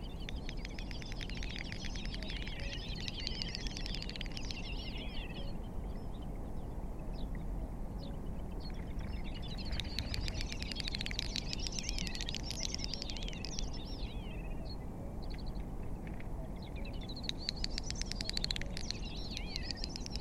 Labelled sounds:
Great Snipe (Gallinago media)